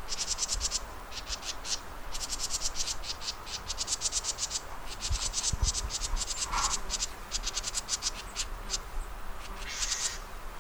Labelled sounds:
House Wren (Troglodytes aedon)
- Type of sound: call